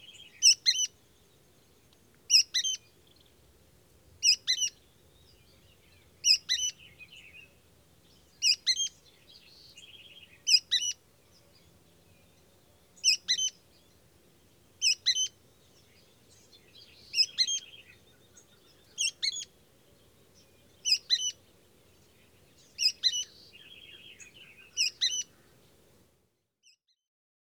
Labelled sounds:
Sooty-fronted Spinetail (Synallaxis frontalis)
- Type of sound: song